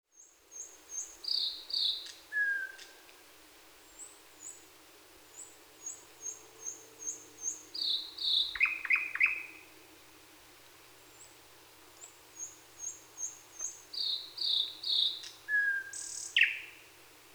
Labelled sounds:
Thrush Nightingale (Luscinia luscinia)
- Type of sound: song
- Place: Korsberga, Hjo Västra Götalands län, Sweden
- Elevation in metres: 130
- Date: 1966-06-05 00:00